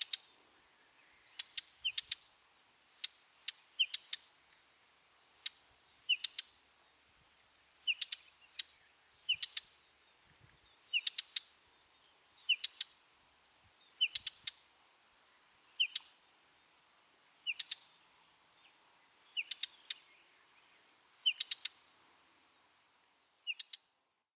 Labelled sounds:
Whinchat (Saxicola rubetra)
- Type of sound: alarm call